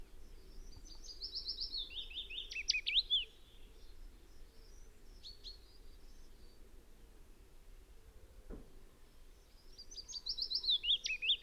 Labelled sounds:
Willow Warbler (Phylloscopus trochilus)
- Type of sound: song
- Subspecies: trochilus
- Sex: male
- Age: adult
- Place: Ryedale District, (near West Lutton), North Yorkshire, England, United Kingdom
- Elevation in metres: 90
- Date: 2021-05-03 06:42
- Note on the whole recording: Willow warbler song ... dpa 4060 in parabolic to MixPre3 ... not edited ... background noise